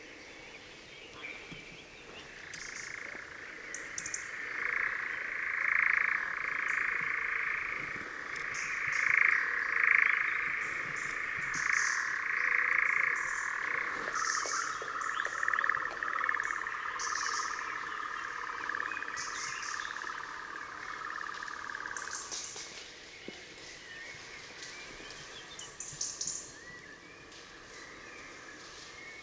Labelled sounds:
European Nightjar (Caprimulgus europaeus)
- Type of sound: song
- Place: Gambaiseuil, Yvelines, Île-de-France, France
- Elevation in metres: 150
- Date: 2020-07-19 07:00